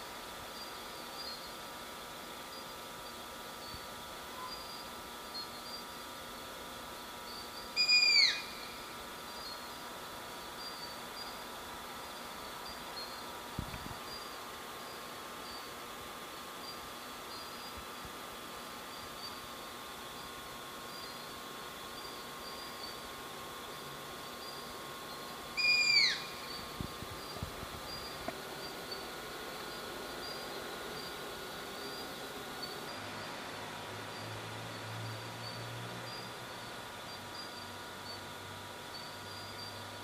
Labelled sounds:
Striped Owl (Pseudoscops clamator)
- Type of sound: CALL